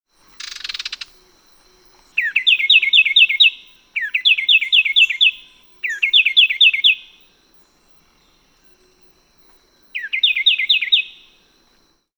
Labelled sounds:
White-breasted Wood Wren (Henicorhina leucosticta)
- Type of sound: song
- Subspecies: hauxwelli
- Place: Wildsumaco, 5km NW Guagua Sumaco, Napo, Ecuador
- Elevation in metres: 1450
- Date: 2011-01-26 9:10